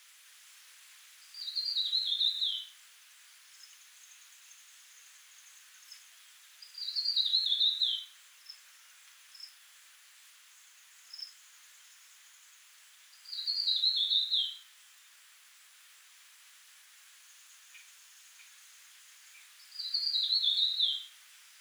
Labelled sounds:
Green Crombec (Sylvietta virens)
- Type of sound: song
- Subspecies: tando
- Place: Jardin Botanique de Kisantu, Bas-Congo, Congo (Democratic Republic)
- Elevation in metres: 500
- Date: 2017-03-25 16:30